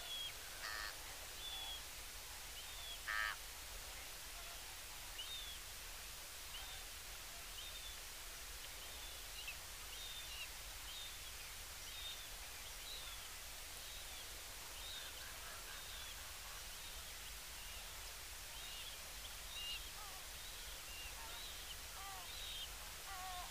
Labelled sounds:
Slender-billed Gull (Chroicocephalus genei)